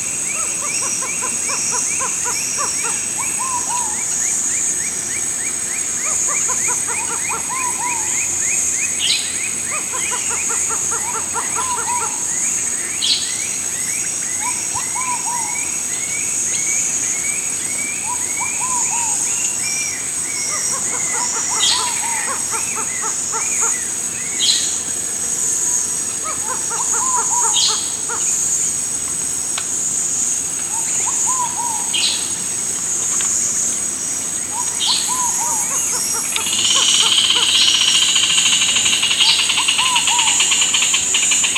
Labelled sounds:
Slaty-tailed Trogon (Trogon massena)
- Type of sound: male song